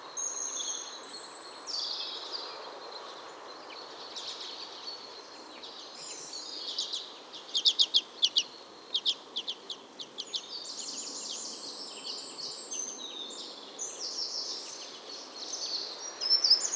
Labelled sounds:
Lesser Redpoll (Acanthis cabaret)
- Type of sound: flight call
- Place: Saint-Léger-en-Yvelines, Yvelines, Île-de-France, France
- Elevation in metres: 130
- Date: 2021-02-21 08:00